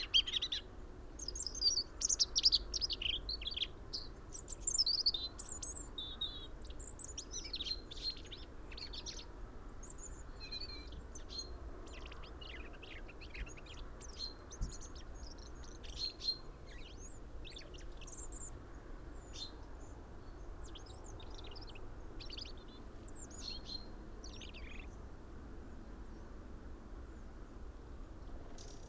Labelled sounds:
European Robin (Erithacus rubecula)